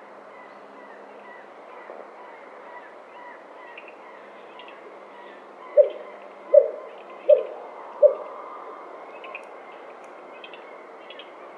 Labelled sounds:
Mottled Owl (Strix virgata)